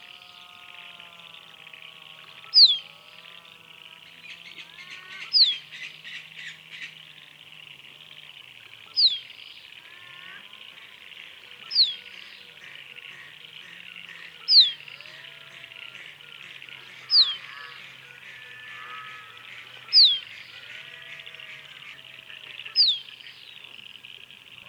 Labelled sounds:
Musk Duck (Biziura lobata)